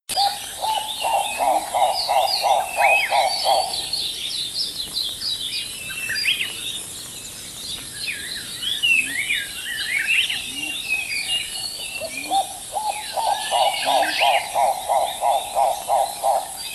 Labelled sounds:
Livingstone's Turaco (Tauraco livingstonii)
- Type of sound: song
- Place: Chervemba-area_unspecified_meters, Ndundulu Forest, Udzungwa Mts, Tanzania
- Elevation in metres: 2130
- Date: 1991-12-01 05:58